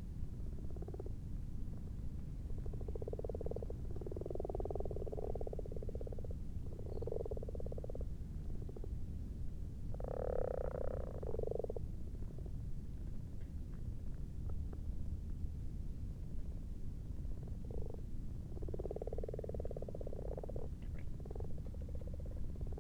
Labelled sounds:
Common Frog (Rana temporaria)
- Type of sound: advertisement call